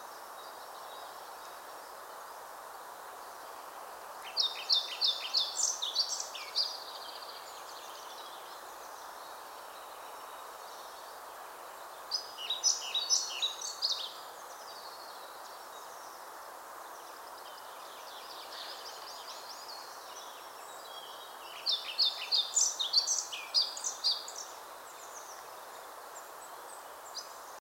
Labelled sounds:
European Pied Flycatcher (Ficedula hypoleuca)
- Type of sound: song